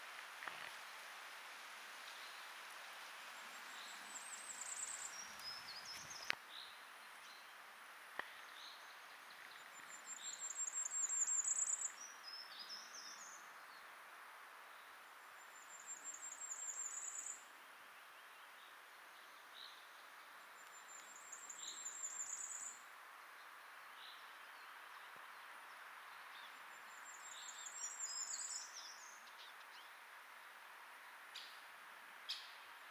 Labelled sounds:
Common Firecrest (Regulus ignicapilla)
- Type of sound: song
- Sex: male
- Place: Gmina Śmigiel (near Zgliniec), Powiat kościański, Wielkopolskie, Poland
- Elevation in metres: 80
- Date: 2021-04-05 11:00